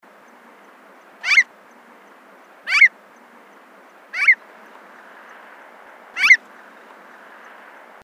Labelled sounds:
Andean Flicker (Colaptes rupicola)
- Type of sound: call
- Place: Patapampa, Arequipa, Peru
- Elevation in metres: 4750
- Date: 2009-11-13 09:20